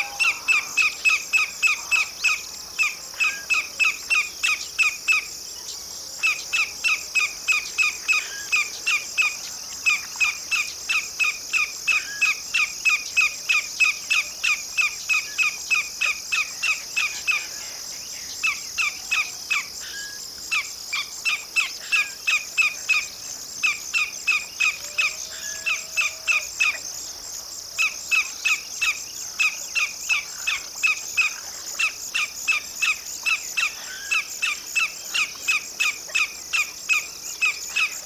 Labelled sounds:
Greater Yellowlegs (Tringa melanoleuca)
- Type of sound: call